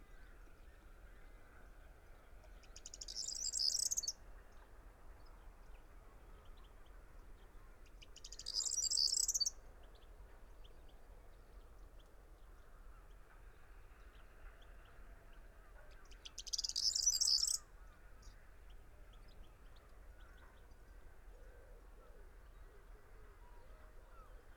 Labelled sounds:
Corn Bunting (Emberiza calandra)
- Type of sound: song
- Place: Ryedale District (near West Heslerton), North Yorkshire, England, United Kingdom
- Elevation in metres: 160
- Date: 2017-04-17 07:37
- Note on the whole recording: Corn bunting song ... call ... not filtered ... parabolic ... background noise